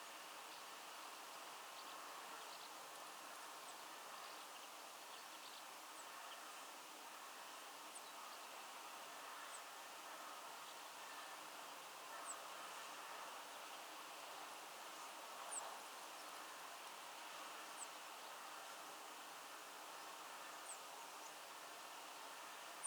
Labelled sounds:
Rock Bunting (Emberiza cia)
- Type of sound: call, flight call, song
- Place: Port-Vendres, Pyrénées-Orientales, Occitanie, France
- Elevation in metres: 50
- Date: 2018-05-20 06:30